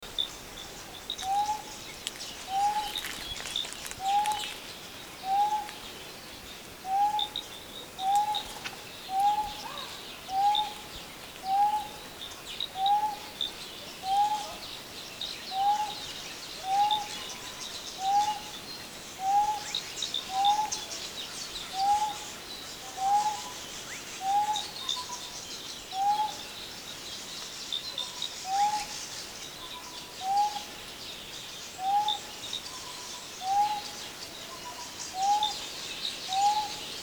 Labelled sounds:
Red-chested Flufftail (Sarothrura rufa)
- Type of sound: song
- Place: Greater Hermanus, Overberg District Municipality, Western Cape, South Africa
- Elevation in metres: 190
- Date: 2018-07-29 18:00